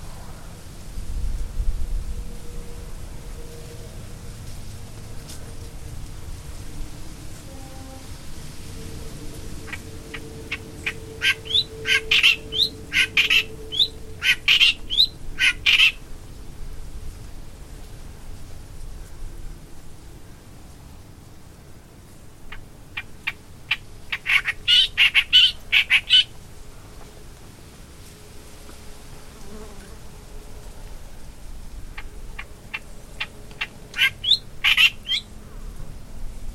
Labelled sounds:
Clamorous Reed Warbler (Acrocephalus stentoreus)
- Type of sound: song